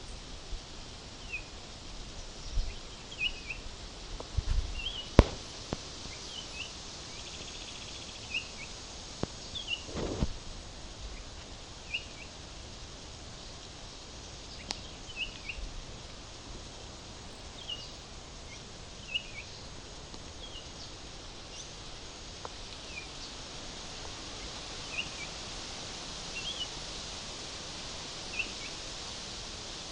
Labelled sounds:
Yellow Oriole (Icterus nigrogularis)
- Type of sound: song